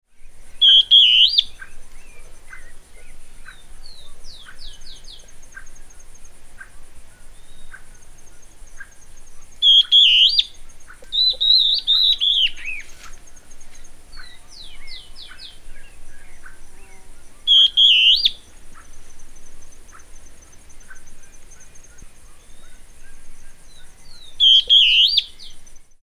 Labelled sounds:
Stripe-backed Antbird (Myrmorchilus strigilatus)
- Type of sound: call, song
- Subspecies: strigilatus
- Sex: female, male
- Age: adult
- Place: Botumirim, Minas Gerais, Brazil
- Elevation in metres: 950
- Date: 2019-11-20 16:30